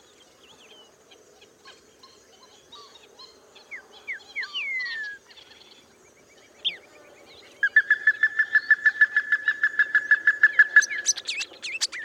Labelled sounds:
Blue-grey Saltator (Saltator coerulescens)